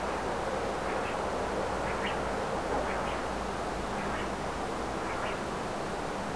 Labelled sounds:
Common Quail (Coturnix coturnix)
- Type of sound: nocturnal flight call
- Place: Cuenca Alta del Manzanares (near Soto del Real), Madrid, Comunidad de Madrid, Spain
- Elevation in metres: 950
- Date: 2020-06-17 00:30